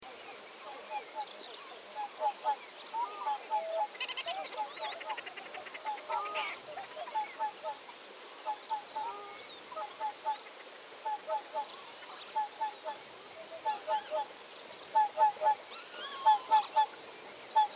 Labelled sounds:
Whooper Swan (Cygnus cygnus)
- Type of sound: call, flight call
- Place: Bayankhongor, Mongolia
- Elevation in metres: 1300
- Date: 2017-05-29 07:47